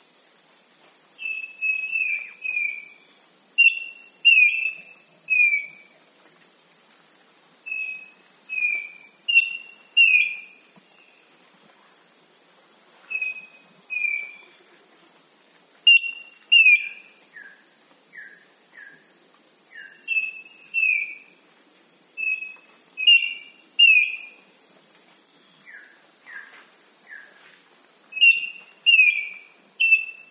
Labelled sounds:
Chestnut-backed Antbird (Poliocrania exsul)
- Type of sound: song